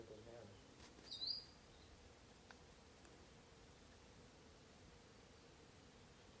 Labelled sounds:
Anianiau (Magumma parva)
- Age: adult
- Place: Kauai County, Hawaii, United States
- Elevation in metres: 4000
- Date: 2023-05-22 11:30